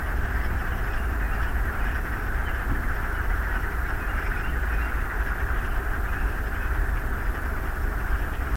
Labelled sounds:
American Robin (Turdus migratorius)
- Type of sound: call
- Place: Wood Buffalo (near Fort McMurray), Division No. 16, Alberta, Canada
- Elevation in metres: 260
- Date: 2015-05-07 22:00
- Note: wondering what is this song bird we can hear?